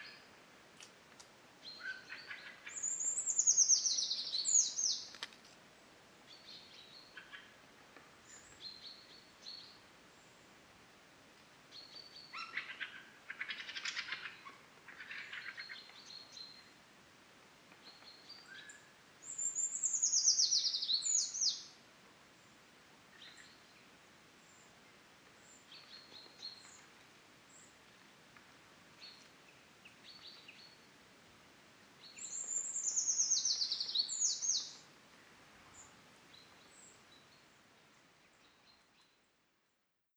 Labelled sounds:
Eurasian Treecreeper (Certhia familiaris)
- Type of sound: call